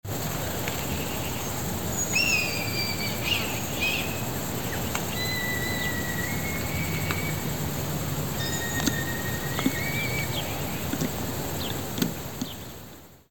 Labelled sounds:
Black Kite (Milvus migrans)
- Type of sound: call, flight call
- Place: Cuenca Alta del Manzanares (near Soto del Real), Madrid, Comunidad de Madrid, Spain
- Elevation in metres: 950
- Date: 2020-07-26 9:16
- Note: Grabado en bosque de ribera con mucho sotobosque. Grabación amplificada